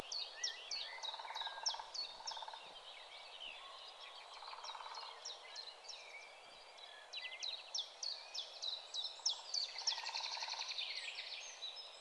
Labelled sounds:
Lesser Spotted Woodpecker (Dryobates minor)
- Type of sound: drumming
- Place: Gmina Jeziorzany (near Blizocin), Lubartów County, Lublin Voivodeship, Poland
- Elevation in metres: 130
- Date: 2022-04-22 07:35